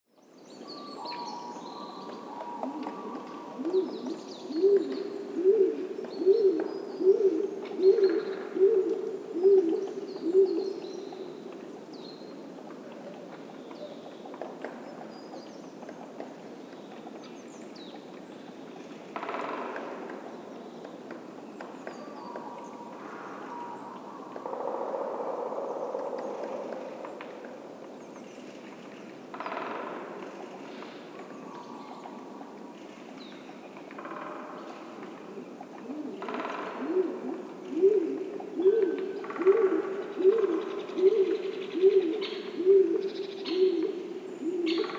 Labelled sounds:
Stock Dove (Columba oenas)
- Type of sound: song
- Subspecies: oenas
- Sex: male
- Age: adult
- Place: Gmina Kampinos (near Kampinos), warszawski zachodni, mazowieckie, Poland
- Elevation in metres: 90
- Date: 2021-03-06 12:00